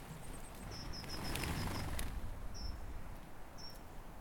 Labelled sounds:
Dunnock (Prunella modularis)
- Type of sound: call
- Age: adult
- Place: Isle of Rum, Scotland, United Kingdom
- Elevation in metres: 10
- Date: 2021-01-31 11:07